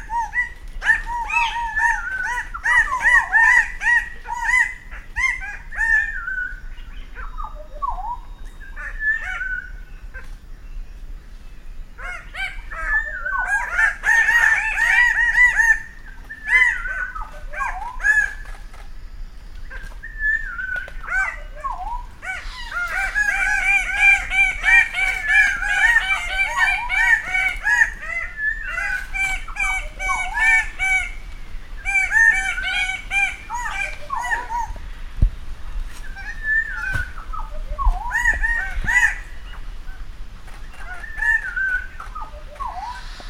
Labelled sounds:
Red Bird-of-paradise (Paradisaea rubra)
- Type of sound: call